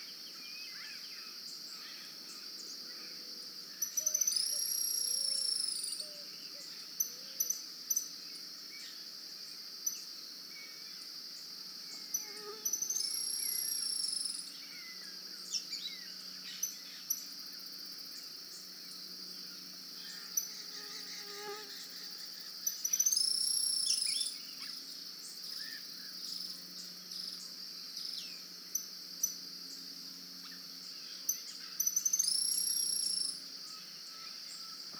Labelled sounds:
Cattle Tyrant (Machetornis rixosa)
- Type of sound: song